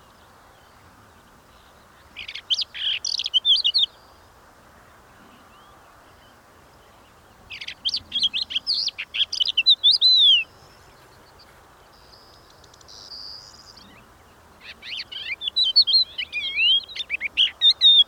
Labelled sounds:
Thekla's Lark (Galerida theklae)
- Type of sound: song